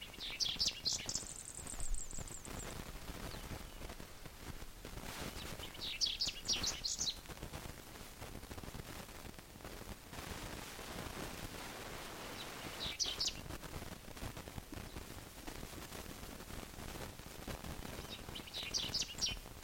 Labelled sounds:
Lark-like Bunting (Emberiza impetuani)
- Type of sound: song
- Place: Jansenville, Eastern Cape, South Africa
- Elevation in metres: 440
- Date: 2014-08-01 10:30